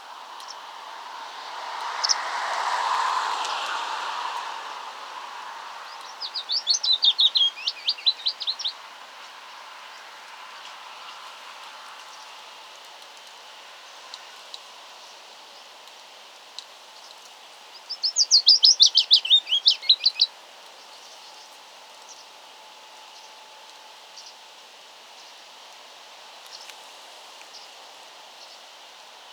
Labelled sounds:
Willow Warbler (Phylloscopus trochilus)
- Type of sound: song